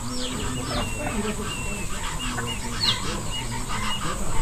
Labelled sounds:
Rufous-tailed Jacamar (Galbula ruficauda)
- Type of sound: song
- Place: San José de Uré, San José de Uré, Córdoba, Colombia
- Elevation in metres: 80
- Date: 2016-08-17 08:00
- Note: Male heard of forest edge of tropical dry forest. Recording distance was 15 meters